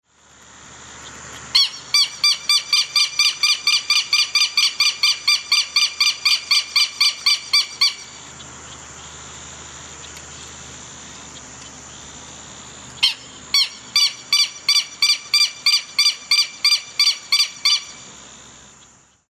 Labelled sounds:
Southern Lapwing (Vanellus chilensis)
- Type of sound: call, song
- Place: Tundayme (ECSA camp), Zamora Chinchipe, Ecuador
- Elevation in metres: 850
- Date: 2018-11-28 18:45